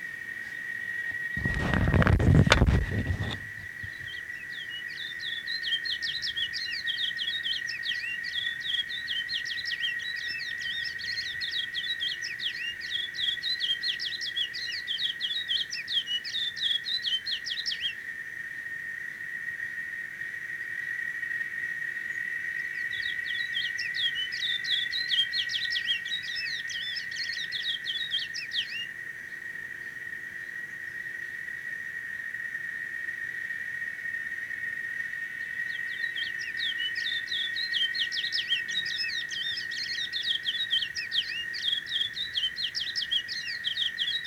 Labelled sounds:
Thick-billed Seed Finch (Sporophila funerea)
- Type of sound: song